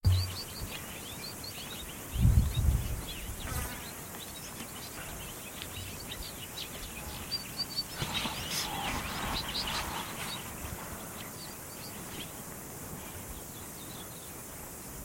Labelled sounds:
Black-headed Canary (Serinus alario)
- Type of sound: song
- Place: Cradock, Stormberg District, Eastern Cape, South Africa
- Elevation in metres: 1200
- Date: 2016-04-16 14:00
- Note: A flock of birds seen singing from a large bush on a hillside